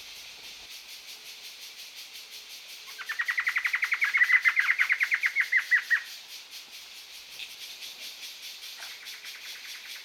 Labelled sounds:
Large-billed Antwren (Herpsilochmus longirostris)